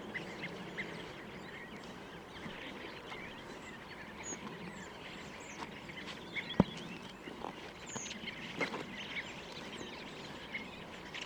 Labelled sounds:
Redwing (Turdus iliacus)